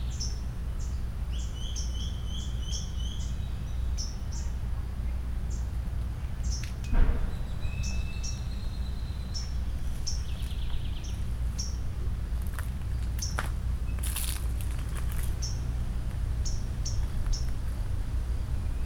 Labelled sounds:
Northern Waterthrush (Parkesia noveboracensis)
- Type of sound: song